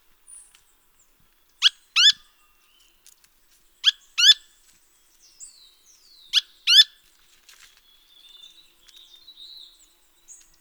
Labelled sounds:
Azara's Spinetail (Synallaxis azarae)
- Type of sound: song